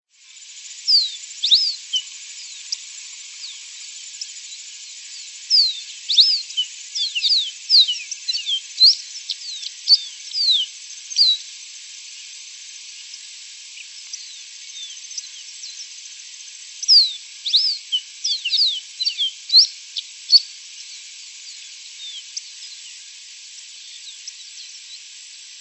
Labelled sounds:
Marsh Seedeater (Sporophila palustris)
- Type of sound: song
- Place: Alvear, Corrientes, Argentina
- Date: 2003-12-04